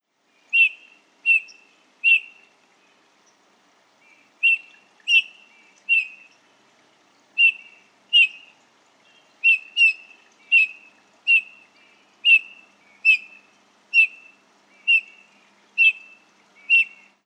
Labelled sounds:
Eurasian Bullfinch (Pyrrhula pyrrhula)
- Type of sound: call, song
- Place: Överrödå, Umeå, Västerbottens län, Sweden
- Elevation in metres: 280
- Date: 2022-01-24 09:30